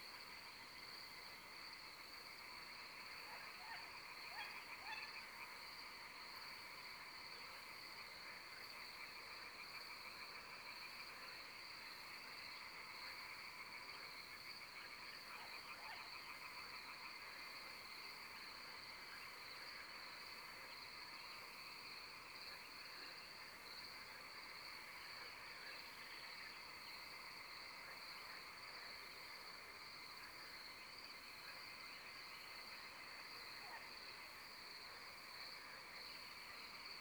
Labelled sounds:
Tawny Owl (Strix aluco)